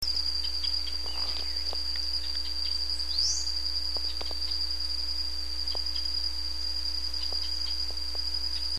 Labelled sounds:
Pinto's Spinetail (Synallaxis infuscata)
- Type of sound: song
- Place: RPPN Serra do Contente, Gravatá, Pernambuco, Brazil
- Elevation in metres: 720
- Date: 2009-09-15 8:00